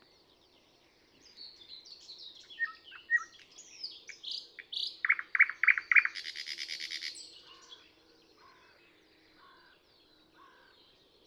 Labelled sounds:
Thrush Nightingale (Luscinia luscinia)
- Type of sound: song